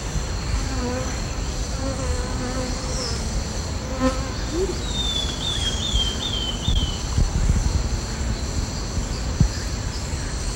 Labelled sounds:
Chestnut-crowned Becard (Pachyramphus castaneus)